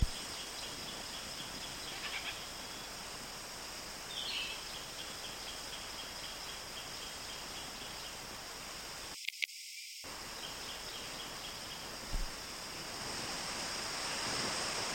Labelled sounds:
Austen's Brown Hornbill (Anorrhinus austeni)
- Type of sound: call
- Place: Vu Qang, Ha Tinh Province, Vietnam
- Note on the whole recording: Previously published on AVoCet as AV4820. Certainty: 100%. ID determined by: seen. GPS: Threatened Birds of Asia. Recorded 08-12 Jun 1994